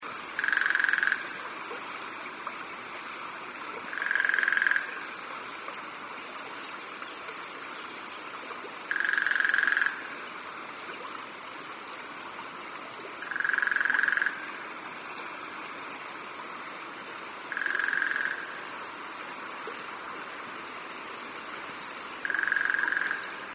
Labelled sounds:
Lesser Spotted Woodpecker (Dryobates minor)
- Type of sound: drumming
- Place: El Baix Llobregat (near Abrera), Barcelona, Catalunya, Spain
- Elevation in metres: 90
- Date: 2017-02-19 11:27